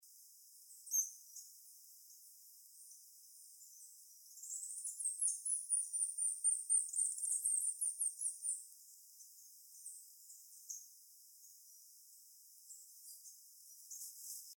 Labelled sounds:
Speckled Hummingbird (Adelomyia melanogenys)
- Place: Planada de las Diglossas, Colombia
- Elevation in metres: 2000
- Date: 2021-01-07 13:30